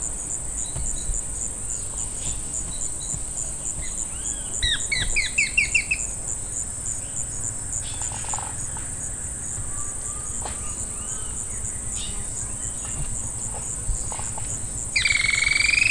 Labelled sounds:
Johannes's Tody-Tyrant (Hemitriccus iohannis)
- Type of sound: song
- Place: Riberalta, Beni, BO, Bolivia
- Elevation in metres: 150
- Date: 2005-10-11 17:36
- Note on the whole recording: Habitat: Highly degraded riverine vegetation. Weather: Clear, humid. Perch height: 3m. Distance to observer: 6m. Id-ed by: Voice+Sight. Sex of main vocalizer: ?. Number vocalizing: 1